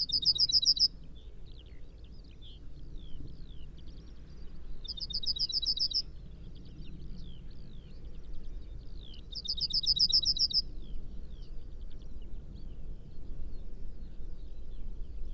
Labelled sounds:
Yellowhammer (Emberiza citrinella)
- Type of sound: song